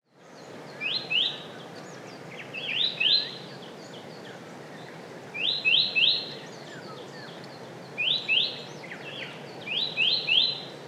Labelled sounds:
Green Shrike-babbler (Pteruthius xanthochlorus)
- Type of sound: song
- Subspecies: xanthochlorus
- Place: Polangpati, Rasuwa, Bagmati Province, Nepal
- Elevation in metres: 3100
- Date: 2023-03-06 09:00